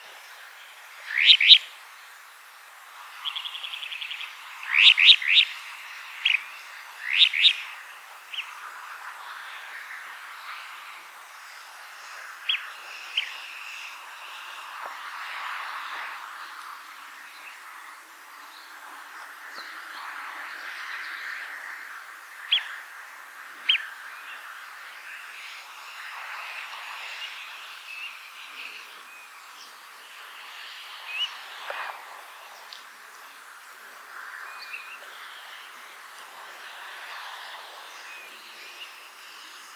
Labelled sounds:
Kentish Plover (Charadrius alexandrinus)
- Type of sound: flight call
- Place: Hyères, Var, Provence-Alpes-Côte d'Azur, France
- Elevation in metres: 0
- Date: 2017-04-26 18:30